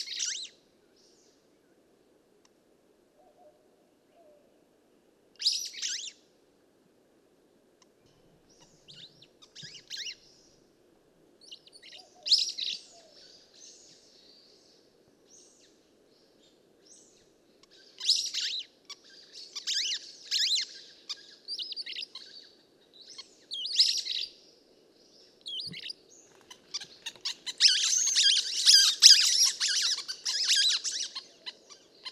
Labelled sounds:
Sulphur-bellied Flycatcher (Myiodynastes luteiventris)
- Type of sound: call